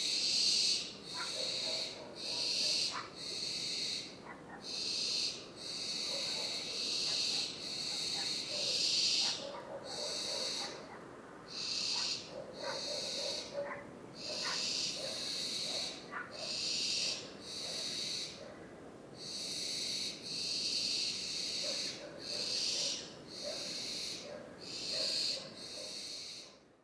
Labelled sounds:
Western Barn Owl (Tyto alba)